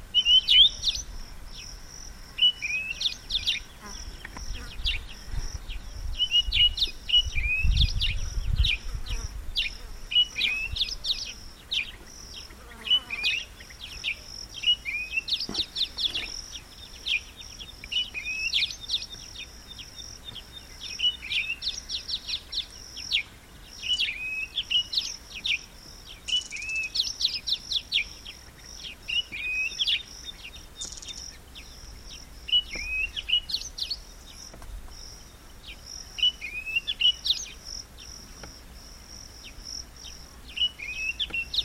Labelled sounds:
White-browed Scrub Robin (Cercotrichas leucophrys)
- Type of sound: song